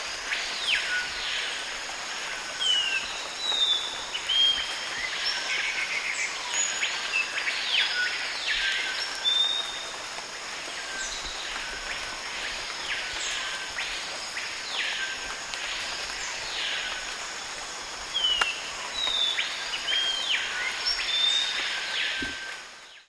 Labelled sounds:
Epaulet Oriole (Icterus cayanensis)
- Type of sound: song